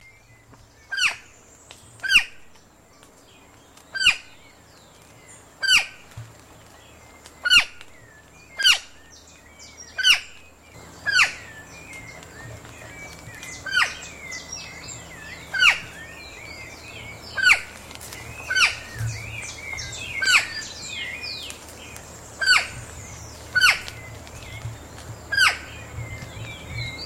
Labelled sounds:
Plush-crested Jay (Cyanocorax chrysops)
- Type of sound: call
- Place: Ernestina, Rio Grande do Sul, Brazil
- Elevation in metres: 500
- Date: 2013-11-08 16:00